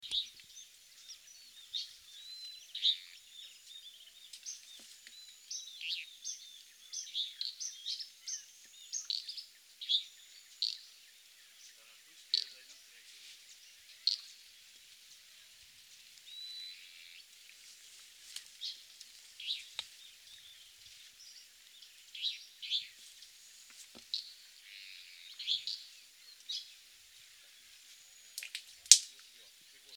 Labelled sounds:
Pied Water Tyrant (Fluvicola pica)
- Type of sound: call
- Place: Amajari, Roraima, Brazil
- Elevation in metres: 110
- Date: 2022-01-14 07:25